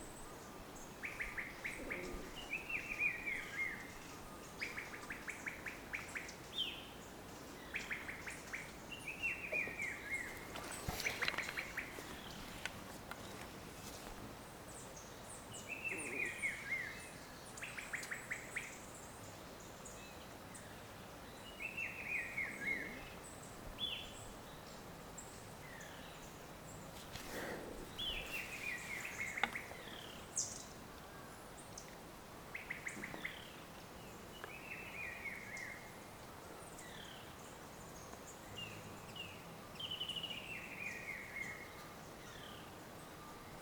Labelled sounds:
Black-billed Peppershrike (Cyclarhis nigrirostris)